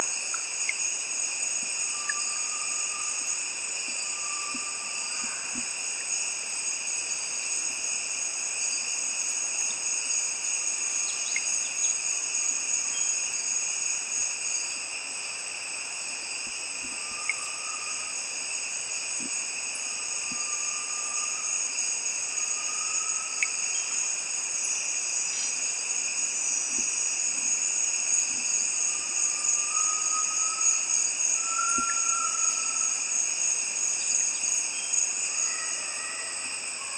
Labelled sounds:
Great Tinamou (Tinamus major)
- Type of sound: song
- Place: Roura, Crique Saint-Georges, French Guiana
- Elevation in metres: 10
- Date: 2019-02-02 18:00
- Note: Very unusual vocalizations at dusk